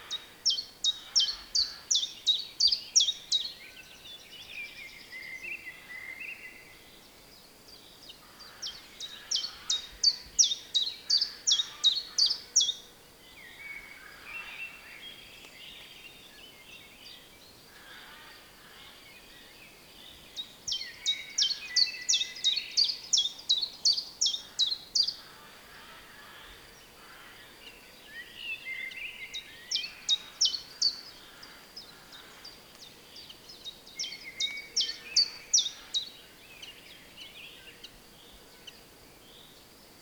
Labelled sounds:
Common Chiffchaff (Phylloscopus collybita)
- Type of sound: song